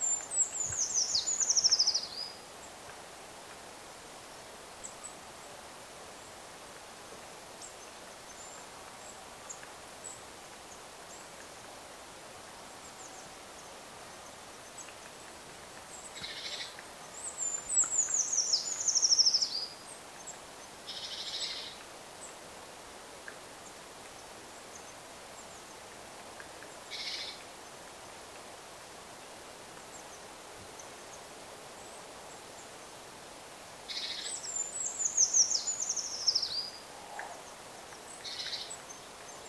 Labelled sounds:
Eurasian Treecreeper (Certhia familiaris)